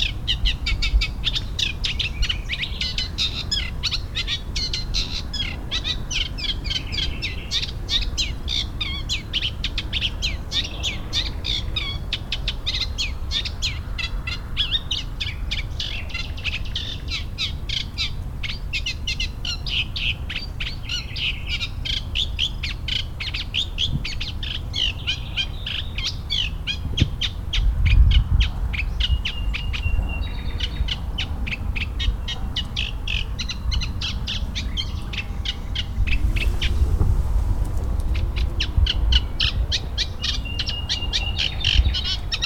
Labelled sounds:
Eurasian Reed Warbler (Acrocephalus scirpaceus)
- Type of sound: song